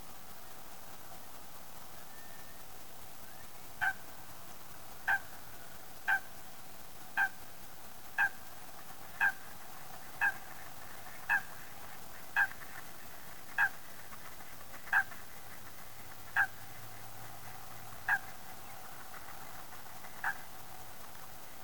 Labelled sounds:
Eurasian Coot (Fulica atra)
- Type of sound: call
- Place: Municipal District of Rosslare (near Coddstown), Wexford, County Wexford, Ireland
- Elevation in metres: 0
- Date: 2024-03-03 05:00